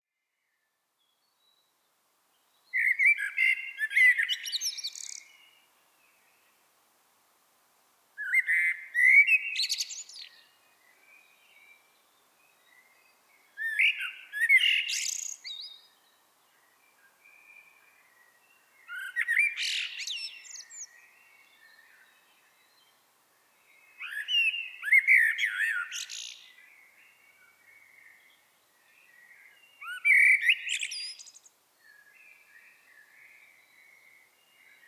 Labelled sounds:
Common Blackbird (Turdus merula)
- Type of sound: dawn song
- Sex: male
- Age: adult
- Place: Essen-Werden, Ruhrgebiet, Nordrhein-Westfalen, Germany
- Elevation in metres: 100
- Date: 2018-04-07 05:45
- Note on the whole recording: 106 - WA16